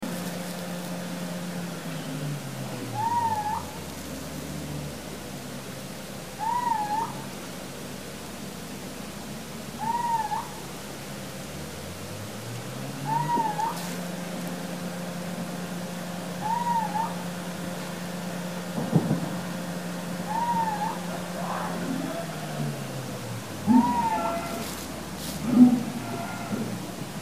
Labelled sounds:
Little Owl (Athene noctua)
- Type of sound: call
- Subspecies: noctua
- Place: Nepolisy, Hradec Králové District, Hradec Králové Region, Czech Republic
- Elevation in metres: 240
- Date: 2016-12-31 17:30